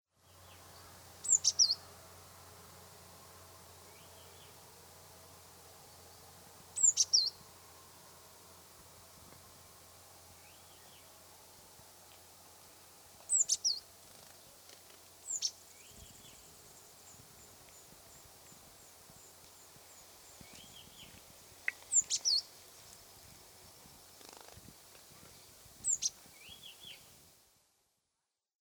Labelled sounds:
Japanese Tit (Parus minor)
- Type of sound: call
- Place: Napa Hai, near Deqen, China
- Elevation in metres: 3300
- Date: 2008-06-06 10:35